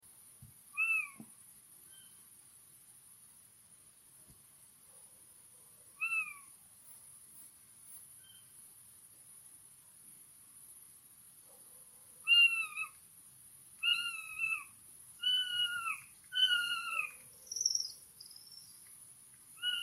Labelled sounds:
Eurasian Scops Owl (Otus scops)
- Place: Arrondissement d'Arles (near Fontvieille), Bouches-du-Rhône, Provence-Alpes-Côte d'Azur, France
- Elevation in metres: 20
- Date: 2019-07-24 21:50